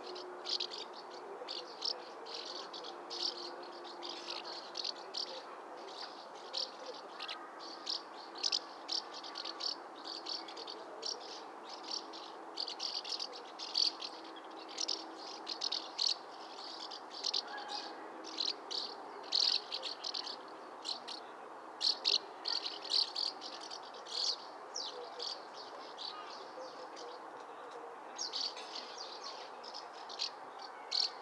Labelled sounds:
Common House Martin (Delichon urbicum)
- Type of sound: flight call